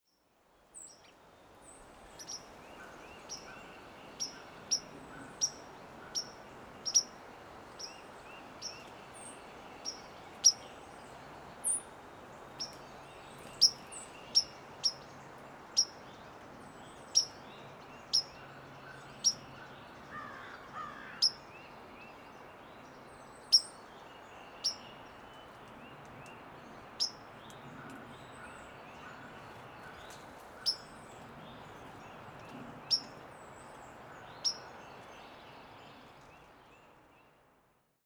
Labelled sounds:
White-throated Sparrow (Zonotrichia albicollis)
- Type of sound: call
- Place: Skidaway Island, Chatham County, GA USA, United States
- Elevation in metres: 4
- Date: 2016-04-03 10:30